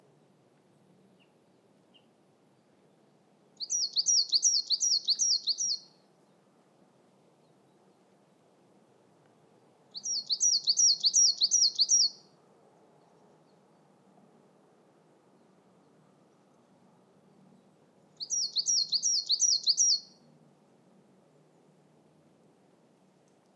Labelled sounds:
Coal Tit (Periparus ater)
- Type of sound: song
- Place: Landkreis Dahme-Spreewald (near Königs Wusterhausen), Brandenburg, Germany
- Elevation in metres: 40
- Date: 2022-03-09 13:17